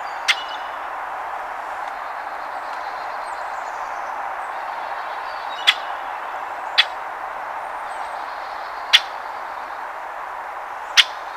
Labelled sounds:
Rusty Blackbird (Euphagus carolinus)
- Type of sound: call